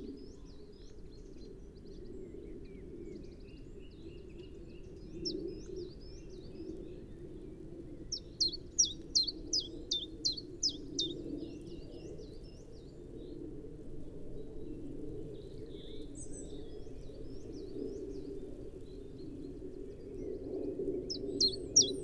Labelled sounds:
Common Chiffchaff (Phylloscopus collybita)
- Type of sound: song